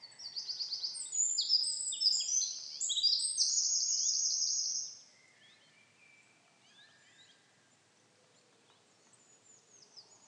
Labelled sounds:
Eurasian Wren (Troglodytes troglodytes)
- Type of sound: song